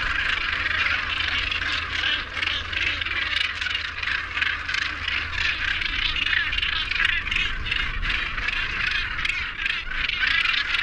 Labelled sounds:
Northern Gannet (Morus bassanus)